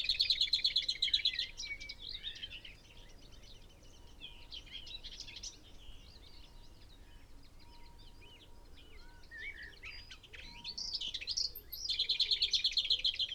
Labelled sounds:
Lesser Whitethroat (Curruca curruca)
- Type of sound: song